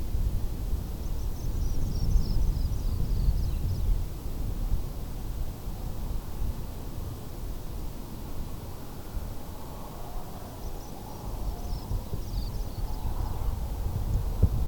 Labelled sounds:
Sprague's Pipit (Anthus spragueii)
- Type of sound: song
- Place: Cut Bank, Glacier County, Montana, United States
- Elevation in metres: 1100
- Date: 2015-05-24 17:18